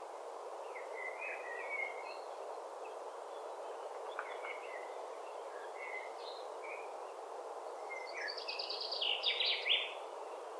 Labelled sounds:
Common Chaffinch (Fringilla coelebs)
- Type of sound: song